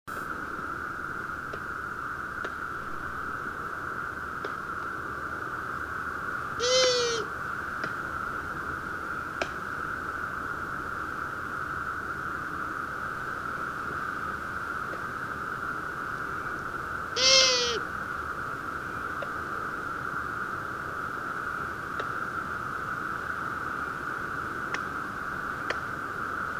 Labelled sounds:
Long-eared Owl (Asio otus)
- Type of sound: Wingflap, call
- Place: Moraleja de Mata Cabras, Avila Province, Spain
- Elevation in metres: 800
- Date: 2013-03-30 20:47